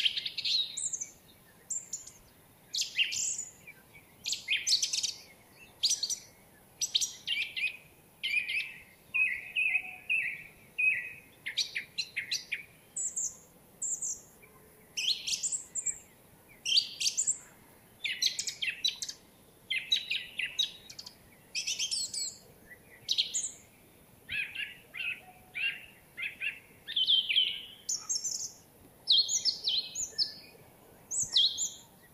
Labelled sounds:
Song Thrush (Turdus philomelos)
- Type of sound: song